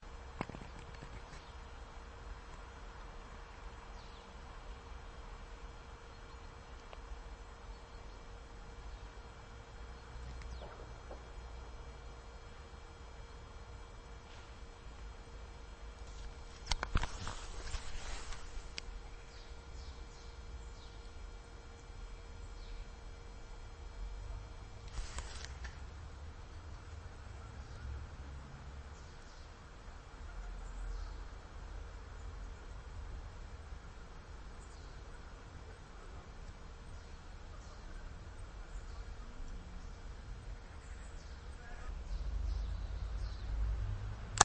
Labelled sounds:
Marsh Tit (Poecile palustris)
- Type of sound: call
- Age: adult
- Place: Gmina Kęty (near Kęty), Powiat oświęcimski, Małopolskie, Poland
- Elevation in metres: 280
- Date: 2021-12-15 14:00